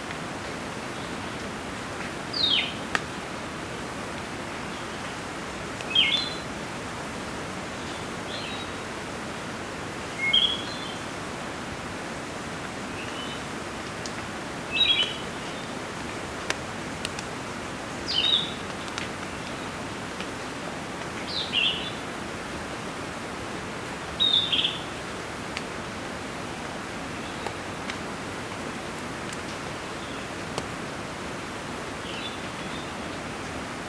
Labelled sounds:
Andean Solitaire (Myadestes ralloides)
- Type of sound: song